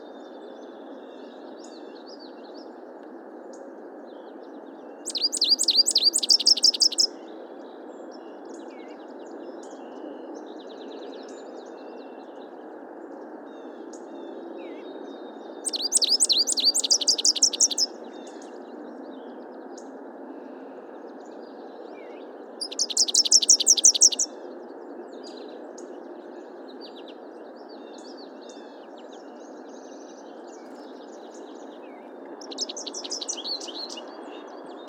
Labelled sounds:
American Goldfinch (Spinus tristis)
- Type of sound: song